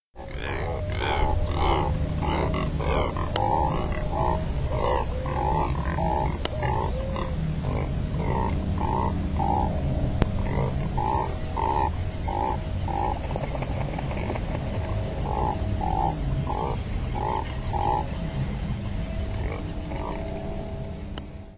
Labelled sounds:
Neotropic Cormorant (Nannopterum brasilianum)
- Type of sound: song
- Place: Nueve Hespérides-Departamento de Salto, Uruguay
- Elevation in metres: 20
- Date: 2019-08-10 17:00